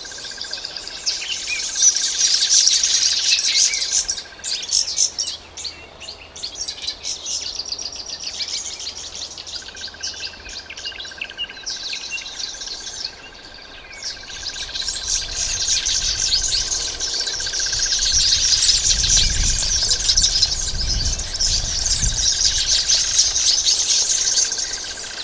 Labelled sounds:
Southern Red Bishop (Euplectes orix)
- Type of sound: call